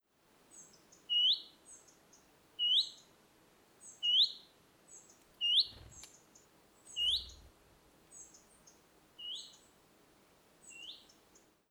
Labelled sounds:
Willow Warbler (Phylloscopus trochilus)
- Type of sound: call
- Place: Lögda, Åsele Municipality, Västerbottens län, Sweden
- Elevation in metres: 260
- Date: 2019-07-11 05:00